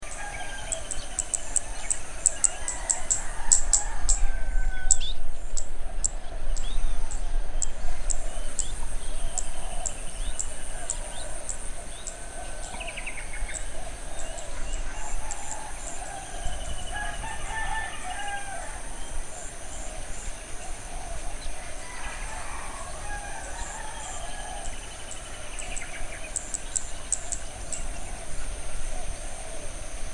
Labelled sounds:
Zitting Cisticola (Cisticola juncidis)
- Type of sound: call
- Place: Villa Sawah Guesthouse, Penestanan, Ubud, Bali, Indonesia
- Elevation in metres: 200
- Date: 2016-03-09 07:40